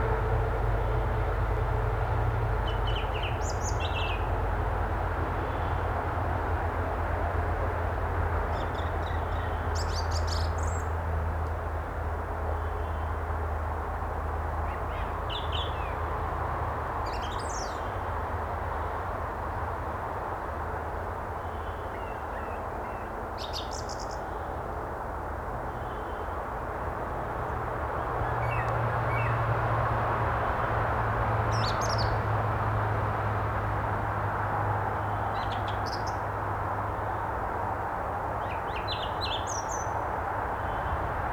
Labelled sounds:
Song Thrush (Turdus philomelos)
- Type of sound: song